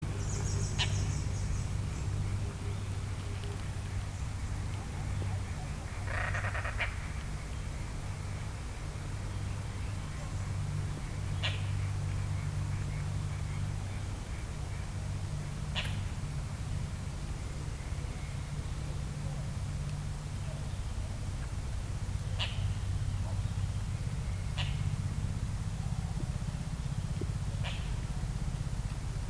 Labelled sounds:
Oriental Dollarbird (Eurystomus orientalis)
- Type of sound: flight call
- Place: Gornyy Khutor, Chernigovskiy rayon, Primorskiy kray, Russian Federation
- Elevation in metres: 180
- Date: 2015-05-20 09:30